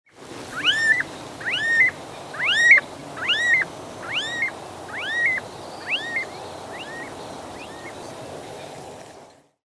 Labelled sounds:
Smooth-billed Ani (Crotophaga ani)
- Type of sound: flight call
- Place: Arthur R. Mitchell Loxahatchee Natonal Wildlife Refuge, Palm Beach, Florida, United States
- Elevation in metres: 10
- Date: 2016-04-22 08:30